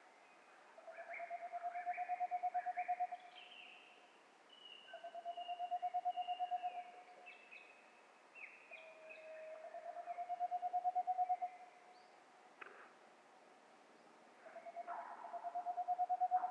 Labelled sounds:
Boreal Owl (Aegolius funereus)
- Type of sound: song